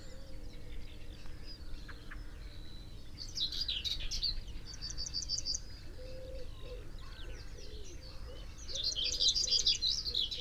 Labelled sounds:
Common Whitethroat (Curruca communis)
- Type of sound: song